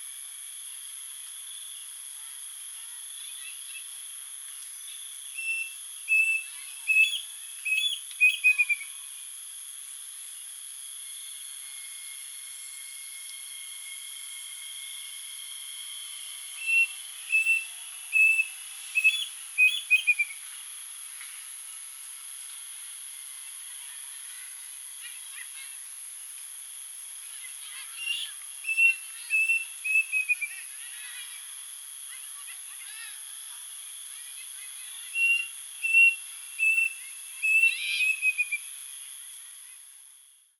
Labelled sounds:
Plaintive Cuckoo (Cacomantis merulinus)
- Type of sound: song